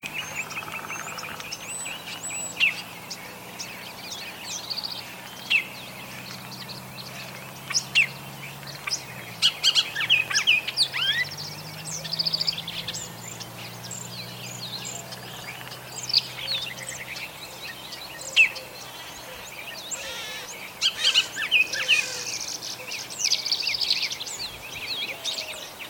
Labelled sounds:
Bullock's Oriole (Icterus bullockii)
- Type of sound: song
- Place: Putah Creek Riparian Area, Davis, Yolo Cty, California, United States
- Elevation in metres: 20
- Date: 2019-03-31 09:00